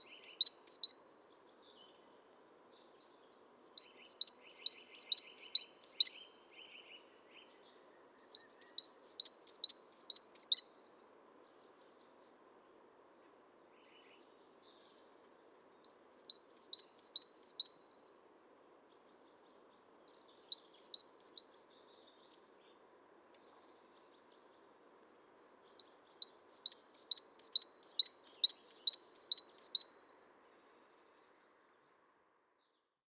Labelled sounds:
Great Tit (Parus major)
- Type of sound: song